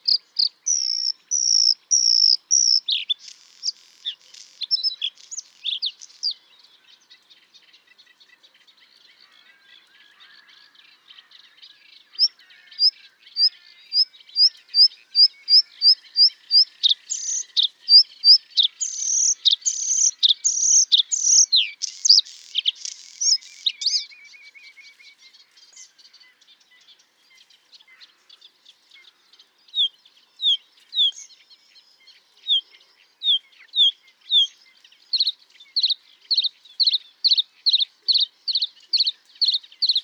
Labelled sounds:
Bluethroat (Luscinia svecica)
- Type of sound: song